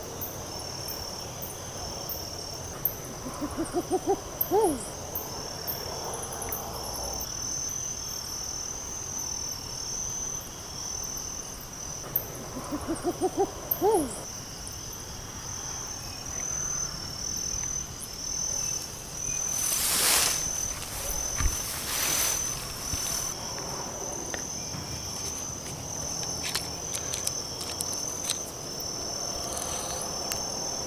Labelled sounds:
Black-banded Owl (Strix huhula)
- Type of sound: song